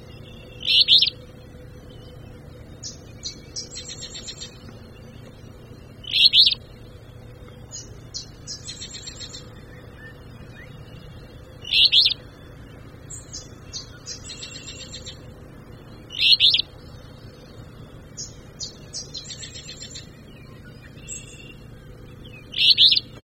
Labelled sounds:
Alder Flycatcher (Empidonax alnorum)
- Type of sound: song